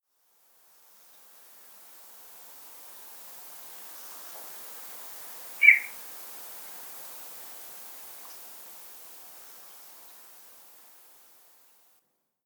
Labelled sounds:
Little Bittern (Ixobrychus minutus)
- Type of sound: flight call, nocturnal flight call
- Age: adult
- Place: Ida Gerhard, Netherlands
- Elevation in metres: 10
- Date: 2021-06-26 02:22